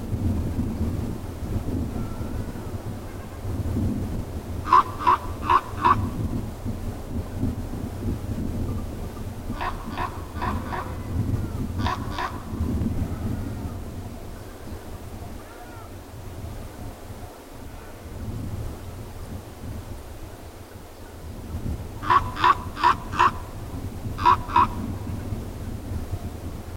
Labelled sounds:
Northern Raven (Corvus corax)
- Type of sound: call